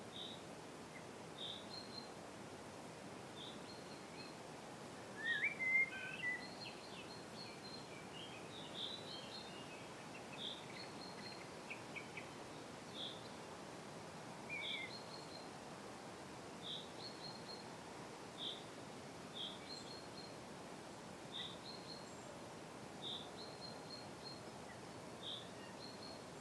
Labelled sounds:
Common Chaffinch (Fringilla coelebs)
- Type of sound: call